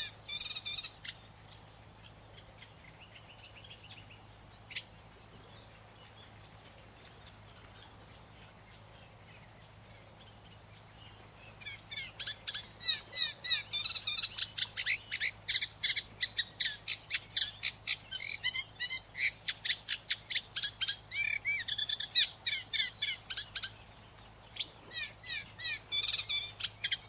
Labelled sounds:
Eurasian Reed Warbler (Acrocephalus scirpaceus)
- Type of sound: song